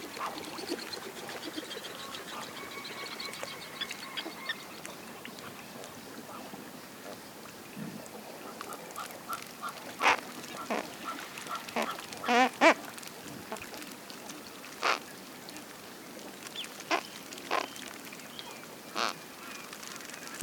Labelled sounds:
Lesser Flamingo (Phoeniconaias minor)
- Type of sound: call